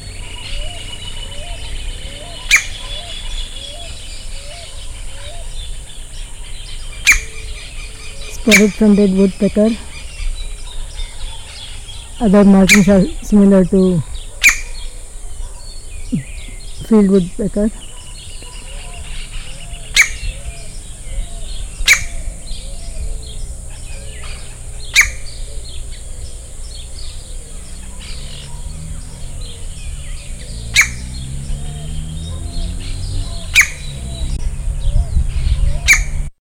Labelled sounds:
Campo Flicker (Colaptes campestris)
- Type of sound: call